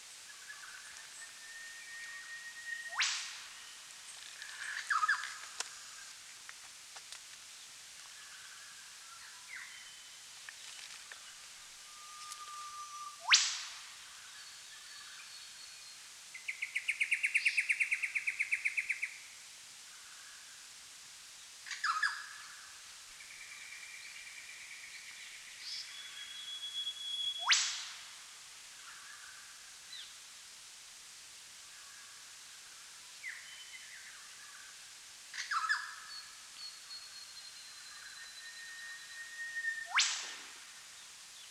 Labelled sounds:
Eastern Whipbird (Psophodes olivaceus)
- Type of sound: song